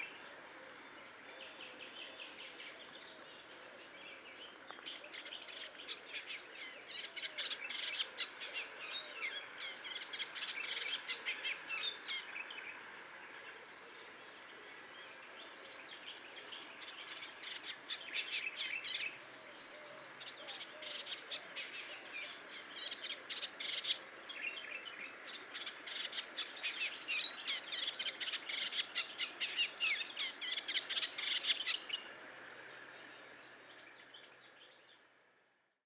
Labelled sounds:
Eastern Olivaceous Warbler (Iduna pallida)
- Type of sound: song